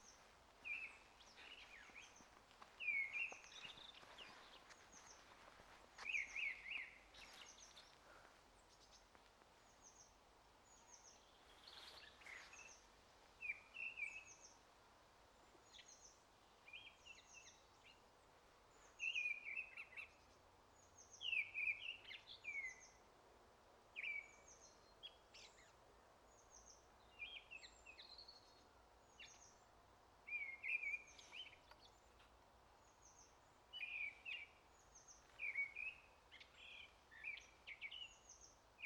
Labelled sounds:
Mistle Thrush (Turdus viscivorus)
- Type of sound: song